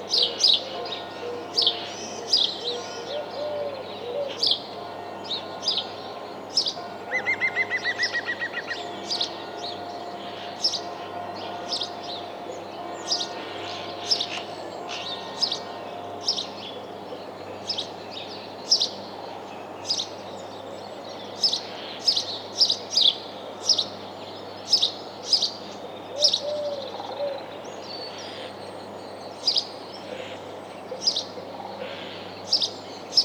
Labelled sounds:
European Green Woodpecker (Picus viridis)
- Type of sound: song